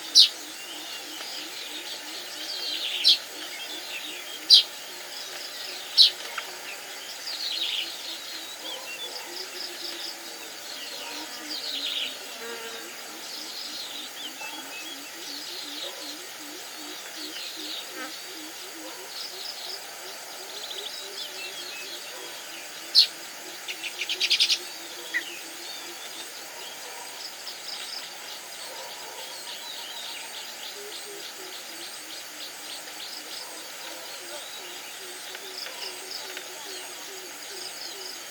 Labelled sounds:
Baya Weaver (Ploceus philippinus)
- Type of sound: call